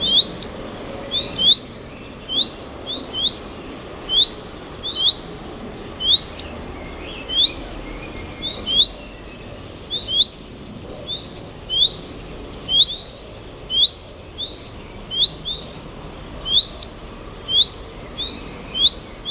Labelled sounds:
Common Redstart (Phoenicurus phoenicurus)
- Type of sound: alarm call